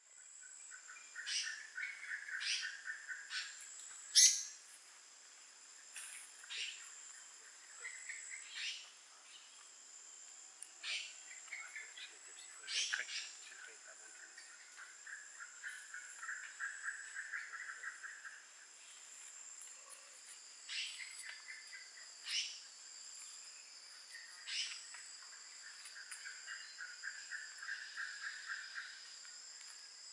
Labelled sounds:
Red-bellied Paradise Flycatcher (Terpsiphone rufiventer)
- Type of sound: call
- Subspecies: nigriceps
- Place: Parc National de la Forêt du Banco, Abidjan, Ivory Coast
- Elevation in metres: 30
- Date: 2019-11-24 08:00